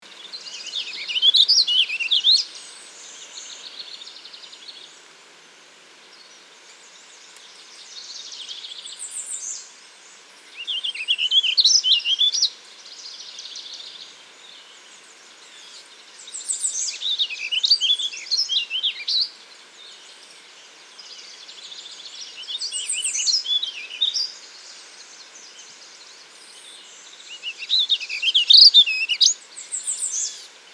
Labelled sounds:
Warbling Vireo (Vireo gilvus)
- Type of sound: song
- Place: Forestville/Mystery Cave State Park, Fillmore County, Minnesota, United States
- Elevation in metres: 380
- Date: 2015-05-09 06:30